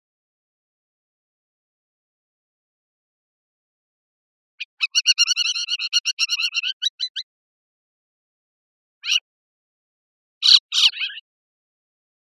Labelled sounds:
Capped Wheatear (Oenanthe pileata)
- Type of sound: subsong